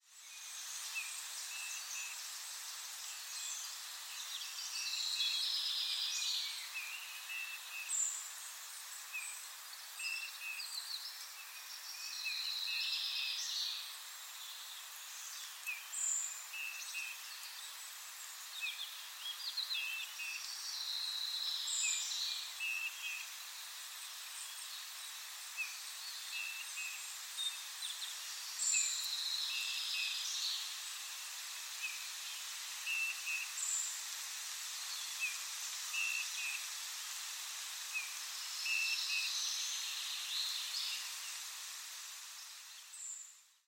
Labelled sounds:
Eurasian Bullfinch (Pyrrhula pyrrhula)
- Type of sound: song
- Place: Pinhal da Gelfa (near Vila Praia de Âncora), Caminha, Viana do Castelo, Portugal
- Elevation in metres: 10
- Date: 2021-06-11 11:42